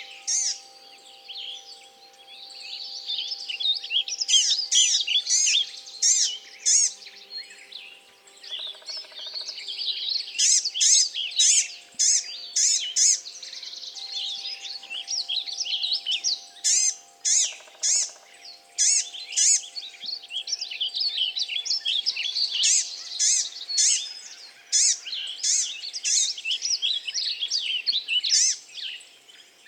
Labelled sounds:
Blue-grey Gnatcatcher (Polioptila caerulea)
- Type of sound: call